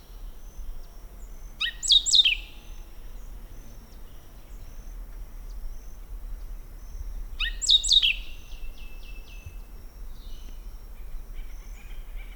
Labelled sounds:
Rusty Sparrow (Aimophila rufescens)
- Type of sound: song
- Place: Cayo, Mountain Pine Ridge Forest Reserve, Chiquibul Road at Privassion Creek Line, Belize
- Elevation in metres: 505
- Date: 2016-05-13 06:30
- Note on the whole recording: Roadside scrub in sparse pine forest. Field Number: BZ2016 JRS 092